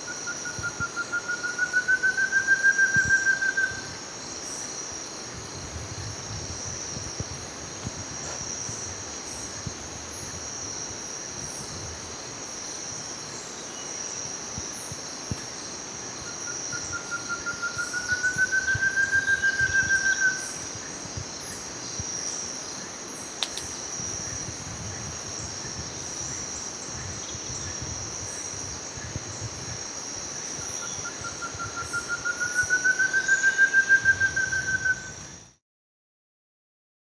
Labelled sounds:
Black-headed Antthrush (Formicarius nigricapillus)
- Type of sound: song